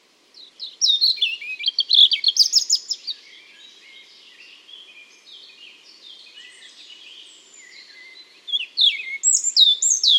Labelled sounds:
European Robin (Erithacus rubecula)
- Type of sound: song
- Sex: male
- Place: Gdansk, Poland
- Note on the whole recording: Song in July